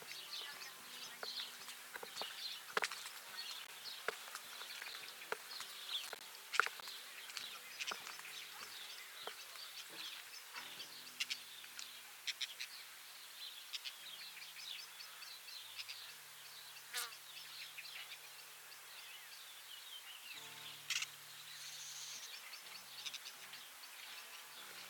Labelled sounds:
Woodchat Shrike (Lanius senator)
- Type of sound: begging call, call
- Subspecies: badius
- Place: Arrondissement de Calvi (near Aregno), Haute-Corse, Corsica, France
- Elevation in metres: 60
- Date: 2023-07-08 20:58